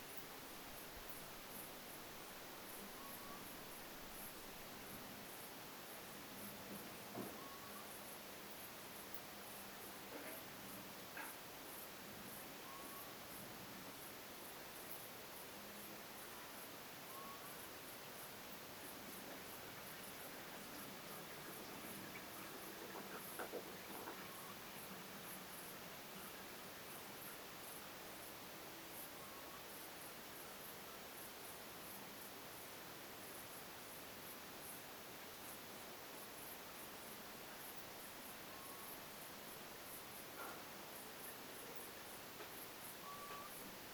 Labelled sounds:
Little Owl (Athene noctua)
- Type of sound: call